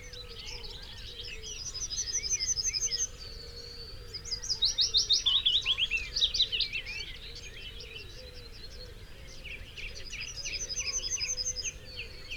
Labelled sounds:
Willow Warbler (Phylloscopus trochilus)
- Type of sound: song